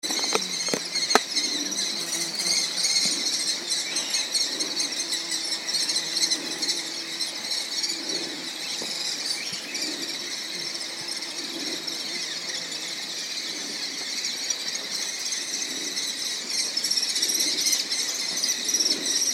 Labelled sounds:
Amur Falcon (Falco amurensis)
- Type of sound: call, flight call
- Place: Wokha, Nagaland, India
- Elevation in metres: 380
- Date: 2018-10-28 09:30
- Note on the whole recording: Time stamp on the meta data is Eastern US time, but the things were recorded in India. This was in the morning. Again thousands of them swirling in the sky